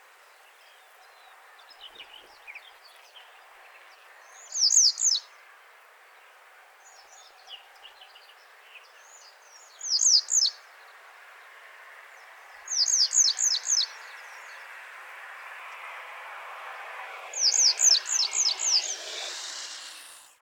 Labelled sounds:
Western Yellow Wagtail (Motacilla flava)
- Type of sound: song